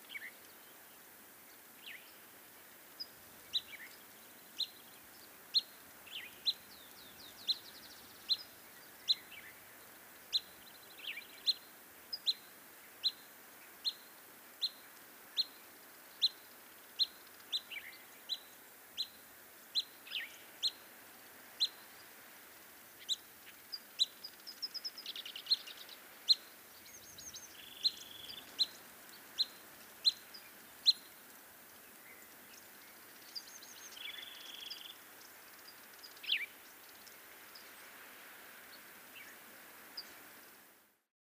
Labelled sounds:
Hammond's Flycatcher (Empidonax hammondii)
- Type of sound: call